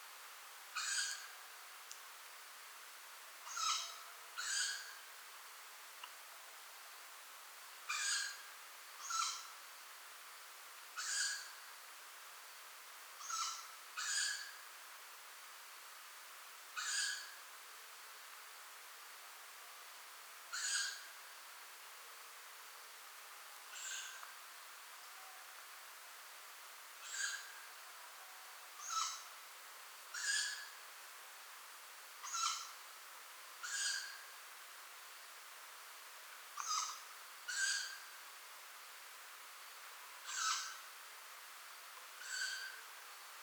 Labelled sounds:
Tawny Owl (Strix aluco)
- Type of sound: begging call
- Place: Sobibór Forest, Włodawa, włodawski, lubelskie, Poland
- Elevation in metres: 170
- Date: 2021-05-29 22:50
- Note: young, mixed forest, 3 juv